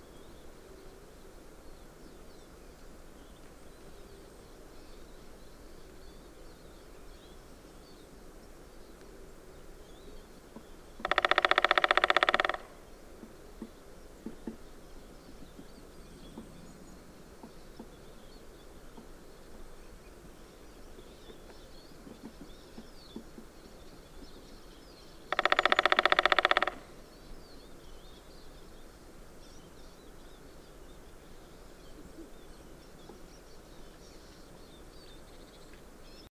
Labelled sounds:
Eurasian Three-toed Woodpecker (Picoides tridactylus)